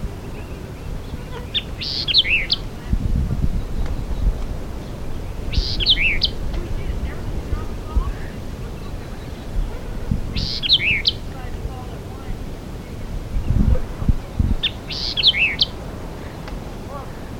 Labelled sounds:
White-eyed Vireo (Vireo griseus)
- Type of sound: song